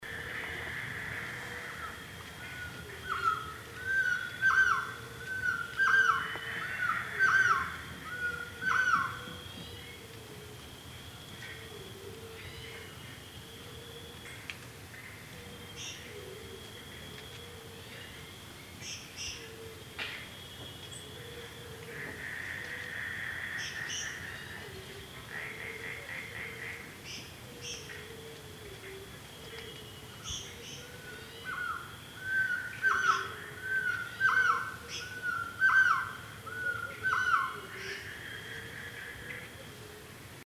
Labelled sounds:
White-tipped Quetzal (Pharomachrus fulgidus)
- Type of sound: song
- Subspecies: festatus
- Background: Atlapetes melanocephalus (cascade), Geotrygon linearis (song)
- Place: Magdalena: San Lorenzo ridge, Sierra Nevada de Santa Marta, Colombia
- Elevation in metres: 1950
- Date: 2007-02-02 06:20
- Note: Humid forest. Krabbe (2008) cut 2. Tape reference: A 524-533